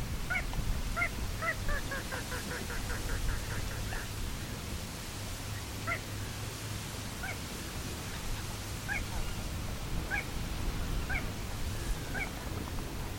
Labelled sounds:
Little Crake (Zapornia parva)
- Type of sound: song